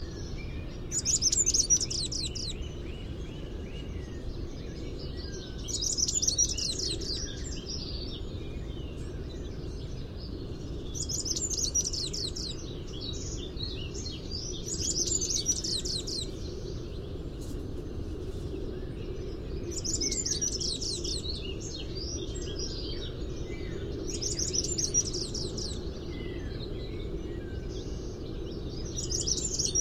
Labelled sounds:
Cinnamon-bellied Flowerpiercer (Diglossa baritula)
- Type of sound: song
- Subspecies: baritula
- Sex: male
- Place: Lomas de Tecamachalco, Mexico DF, Mexico
- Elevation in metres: 2400
- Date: 2016-03-05 06:30